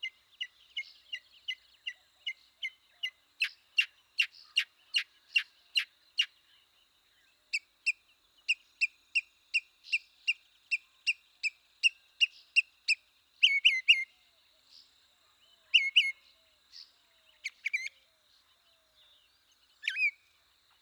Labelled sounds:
Northern Mockingbird (Mimus polyglottos)